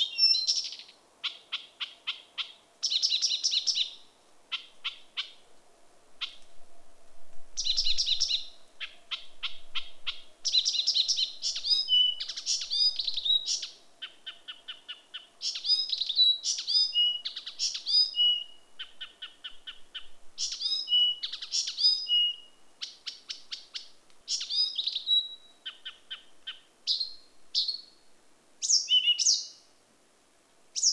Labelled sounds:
Blyth's Reed Warbler (Acrocephalus dumetorum)